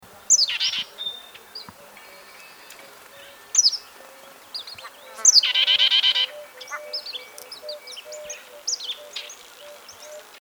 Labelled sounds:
Acacia Tit (Melaniparus thruppi)
- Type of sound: call
- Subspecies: thruppi
- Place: Sof Omar, Oromia, Ethiopia
- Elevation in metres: 1200
- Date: 2015-12-14